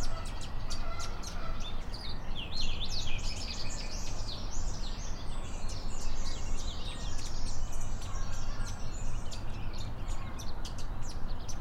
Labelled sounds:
Sooty Fox Sparrow (Passerella unalaschcensis)
- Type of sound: song